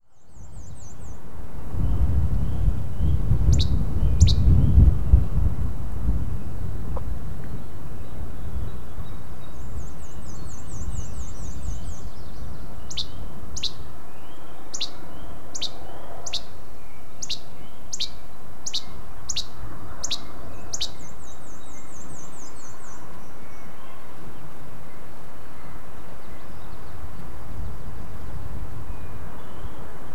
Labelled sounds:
Least Flycatcher (Empidonax minimus)
- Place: Buckskin Road, West end, Canada
- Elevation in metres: 20
- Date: 2000-06-06 08:22